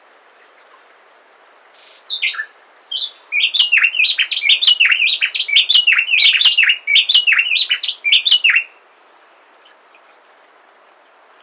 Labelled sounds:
Bay Wren (Cantorchilus nigricapillus)
- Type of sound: song
- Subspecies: nigricapillus
- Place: Playa de Oro, Esmeraldas Province, Ecuador
- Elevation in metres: 160
- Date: 2012-03-23 13:17